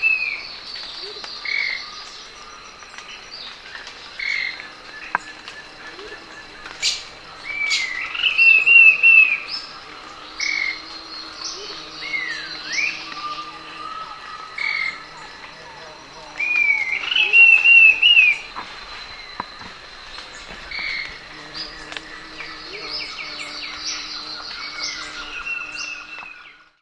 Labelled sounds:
Acre Tody-Tyrant (Hemitriccus cohnhafti)
- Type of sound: call